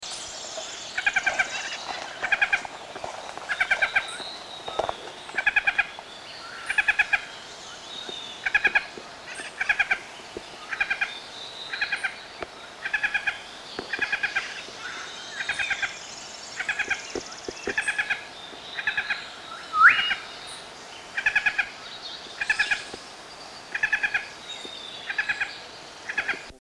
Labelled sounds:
Henna-hooded Foliage-gleaner (Clibanornis erythrocephalus)
- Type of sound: call
- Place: near Sozoranga, Loja, Ecuador
- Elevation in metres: 1000
- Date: 1991-02-05
- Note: Previously published on AVoCet as AV10228. Certainty: 100%. ID determined by: not specifically indicated; recordist normally sees birds recorded and indicates if any question; matches knowns. GPS: Google Earth. could be song